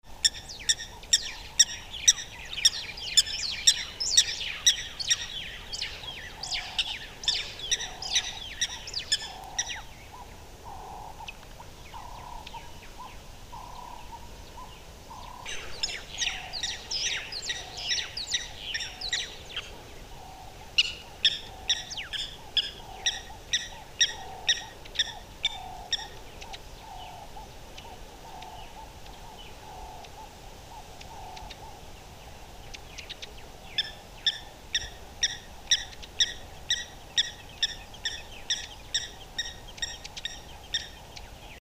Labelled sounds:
Blacksmith Lapwing (Vanellus armatus)
- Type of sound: alarm call
- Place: South Luangwa National Park Home, Zambia
- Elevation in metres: 510
- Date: 2006-07-21 07:00